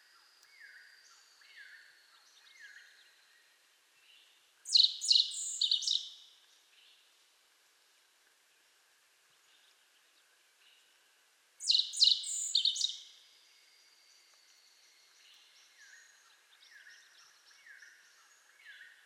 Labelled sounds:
Rusty Sparrow (Aimophila rufescens)
- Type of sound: song